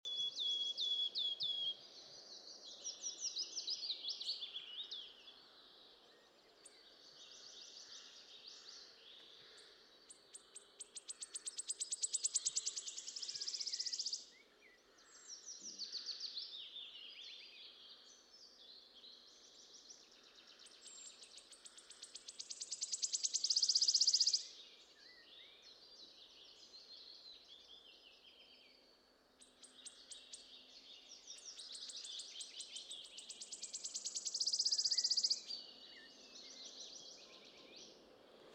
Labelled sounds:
Wood Warbler (Phylloscopus sibilatrix)
- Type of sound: song
- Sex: male
- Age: adult
- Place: Great Britain, Highland Council, Scotland, United Kingdom
- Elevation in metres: 220
- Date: 2020-05-06 06:26